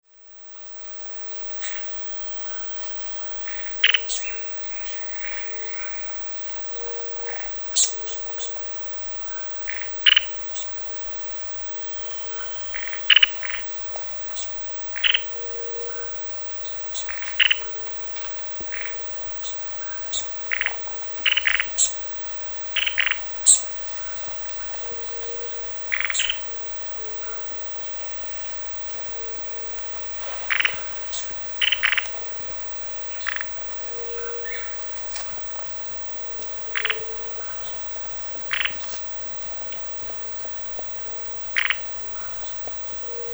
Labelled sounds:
Ochre-faced Tody-Flycatcher (Poecilotriccus plumbeiceps)
- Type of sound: call
- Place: Campo Bonito 2, Parana, Brazil
- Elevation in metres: 750
- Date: 2013-07-25 10:19
- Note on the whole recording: Slightly filtered <600 Hz. Two birds calling in undergrowth